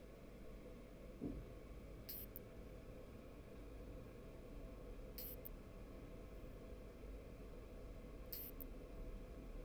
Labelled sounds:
More-modest Plump Bush-cricket (Isophya modestior)
- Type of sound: calling song
- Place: Novi Sad - Frushka Gora hills, Serbia
- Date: 2007-06-21 18:30